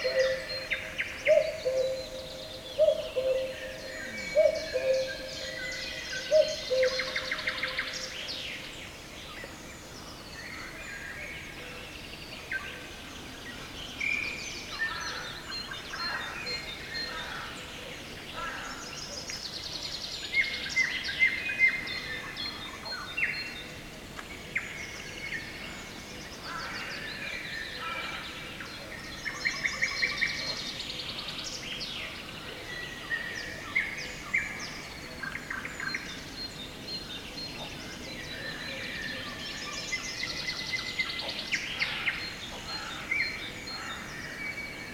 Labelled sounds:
Common Cuckoo (Cuculus canorus)
- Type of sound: song